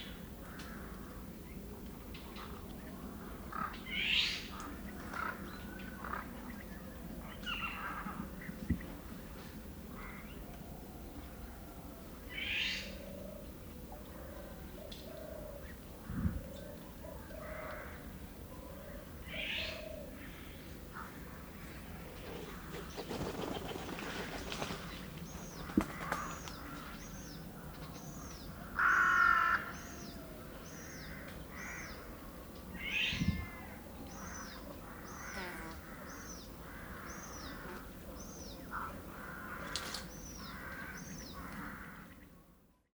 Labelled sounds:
Eurasian Golden Oriole (Oriolus oriolus)